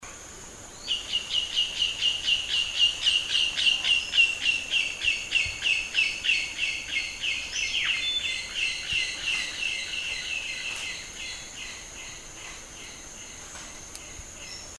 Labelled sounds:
Red-cheeked Parrot (Geoffroyus geoffroyi)
- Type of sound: call
- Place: Brown River area, near Port Moresby, Papua New Guinea
- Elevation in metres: 25
- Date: 2009-07-02 09:00